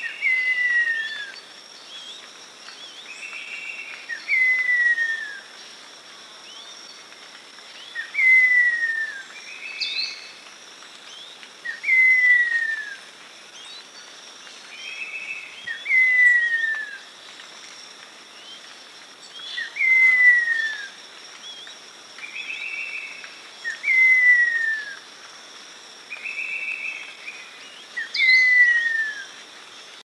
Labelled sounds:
Cinnamon Attila (Attila cinnamomeus)
- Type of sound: call